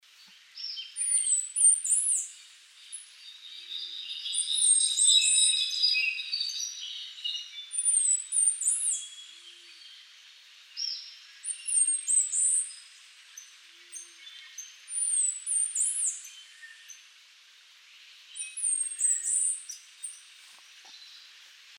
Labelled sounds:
Chestnut-capped Brushfinch (Arremon brunneinucha)
- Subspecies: macrourus